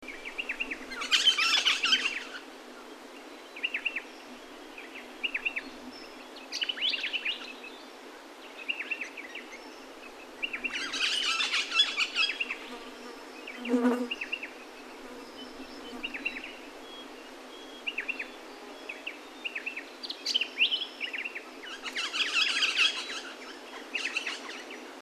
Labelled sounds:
Australian Ringneck (Barnardius zonarius)
- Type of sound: call
- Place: Dryandra Woodland, WA, Australia
- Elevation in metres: 350
- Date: 2009-10-21